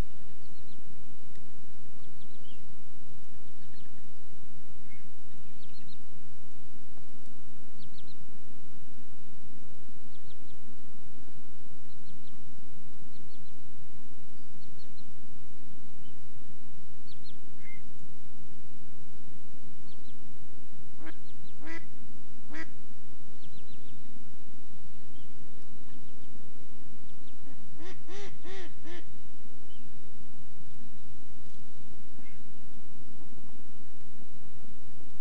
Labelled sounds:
Little Ringed Plover (Charadrius dubius)
- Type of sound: call